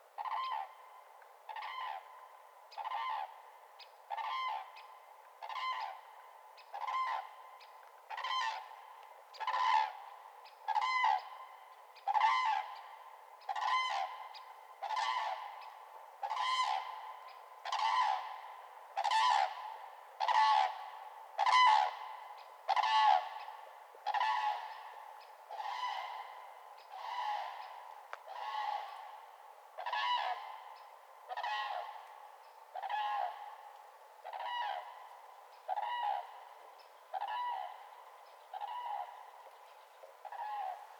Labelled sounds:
Common Crane (Grus grus)
- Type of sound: flight call
- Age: adult
- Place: Heidekreis (near Munster), Lower Saxony, Germany
- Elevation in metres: 80
- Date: 2024-02-25 10:24
- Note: A single bird was calling while flying along